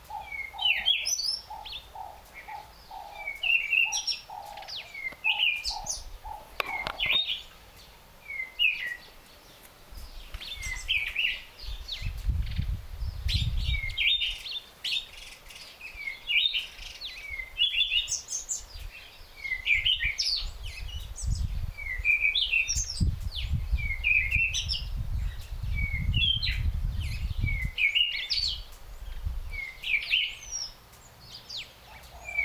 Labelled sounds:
Cape Robin-Chat (Cossypha caffra)
- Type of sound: song